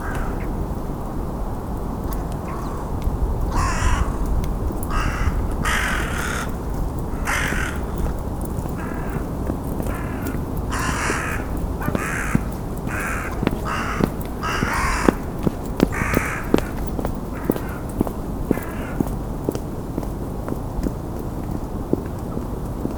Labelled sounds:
Hooded Crow (Corvus cornix)